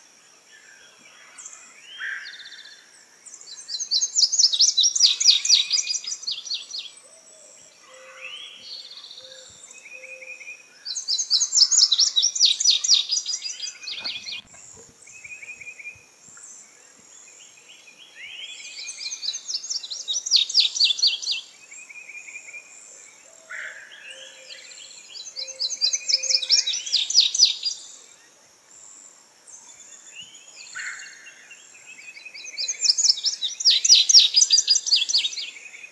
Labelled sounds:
Indigo Bunting (Passerina cyanea)
- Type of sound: song
- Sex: male
- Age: adult
- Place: Mayo, Lafayette County, Florida, United States
- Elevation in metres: 10
- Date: 2020-05-24 08:30
- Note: Bird sang from high in Slash Pine (Pinus elliotti) and at times even from the tops of various understory shrubs. Noise reduction applied in Audacity